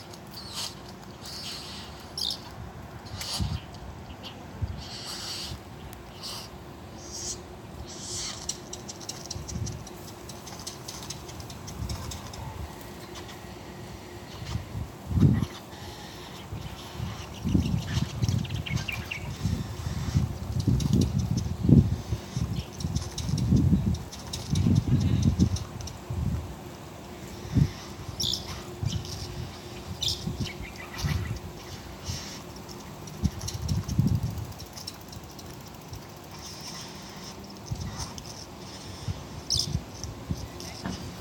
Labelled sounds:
Great Bowerbird (Chlamydera nuchalis)
- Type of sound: subsong
- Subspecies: nuchalis
- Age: adult
- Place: Charles Darwin University, Darwin Municipality, Northern Territory, Australia
- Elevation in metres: 10
- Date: 2021-09-10 12:04
- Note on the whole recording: subsong given from up in tree close to bower